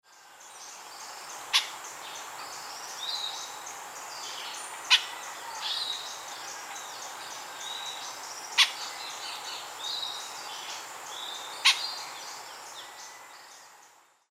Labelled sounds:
Giant Cowbird (Molothrus oryzivorus)
- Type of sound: call
- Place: Esmeraldas: Playa de Oro, village and vicinity, Río Santiago, Ecuador
- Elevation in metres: 60
- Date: 1997-11-28